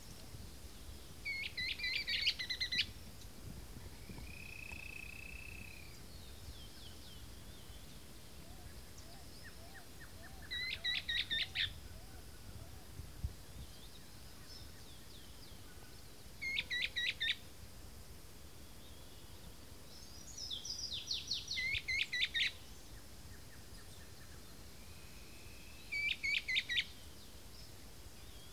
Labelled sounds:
Wied's Tyrant-Manakin (Neopelma aurifrons)
- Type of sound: call, song
- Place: Poções, Bahia, Brazil
- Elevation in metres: 950
- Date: 2017-06-03 09:30